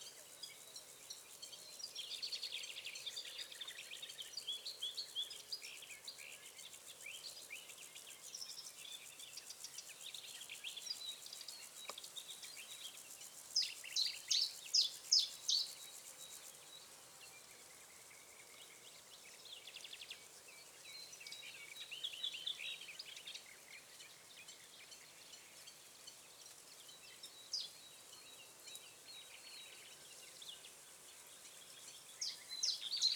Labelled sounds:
Common Chiffchaff (Phylloscopus collybita)
- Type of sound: song